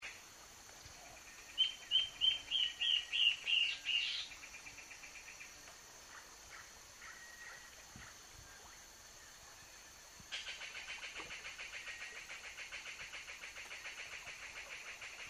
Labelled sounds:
Peruvian Warbling Antbird (Hypocnemis peruviana)
- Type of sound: duet, song, song/duet
- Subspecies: saturata
- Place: Peru Tierra Blanca, Loreto, Peru
- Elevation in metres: 150
- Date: 2008-05-14 09:00